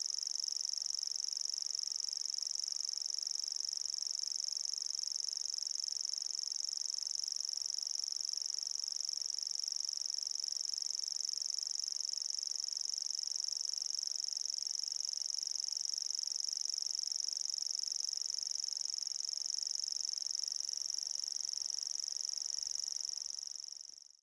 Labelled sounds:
Common Grasshopper Warbler (Locustella naevia)
- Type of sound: song